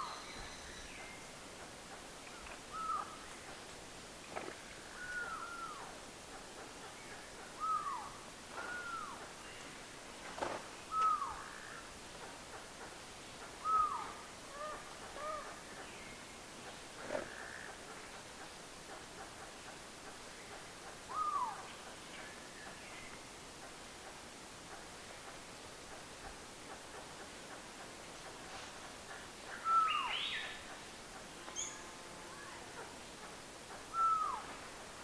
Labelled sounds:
Bar-tailed Trogon (Apaloderma vittatum)
- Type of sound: call